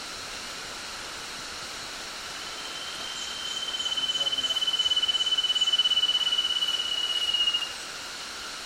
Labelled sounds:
Little Bronze Cuckoo (Chrysococcyx minutillus)
- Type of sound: song
- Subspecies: jungei
- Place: Lore Lindu National Park, Sulawesi, Indonesia
- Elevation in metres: 1900
- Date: 2013-09-28 10:00
- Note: As Frank mentions in XC88240 this might be Gould's Bronze Cuckoo Chrysococcyx poecilurus if it is ever split